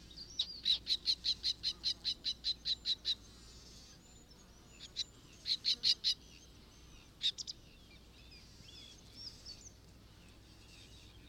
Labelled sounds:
Arctic Tern (Sterna paradisaea)